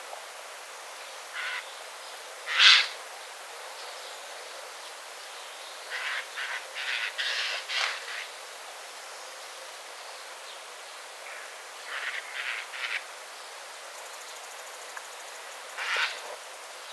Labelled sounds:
Eurasian Jay (Garrulus glandarius)
- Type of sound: call
- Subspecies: fasciatus
- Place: Monchique, Monchique, Faro, Portugal
- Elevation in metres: 300
- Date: 2019-06-29 09:00